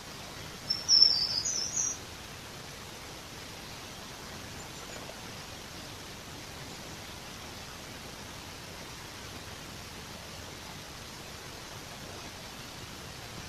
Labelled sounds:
Short-toed Treecreeper (Certhia brachydactyla)
- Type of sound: song